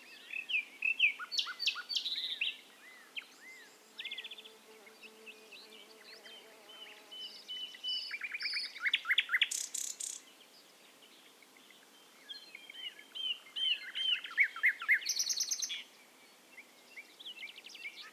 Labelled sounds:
Common Nightingale (Luscinia megarhynchos)
- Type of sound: song